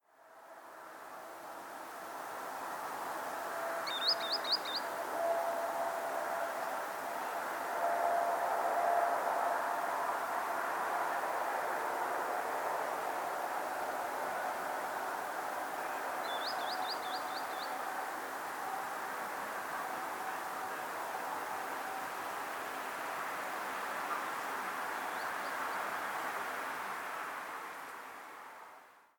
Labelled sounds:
Green Sandpiper (Tringa ochropus)
- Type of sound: flight call, nocturnal flight call
- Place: Tartu, Tartu City, Tartu maakond, Estonia
- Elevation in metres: 70
- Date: 2019-08-09 23:00